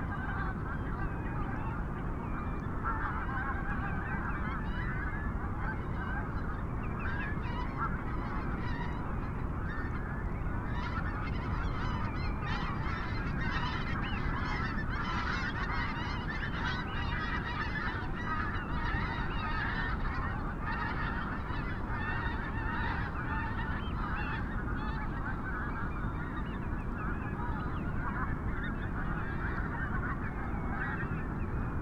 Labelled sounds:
Pink-footed Goose (Anser brachyrhynchus)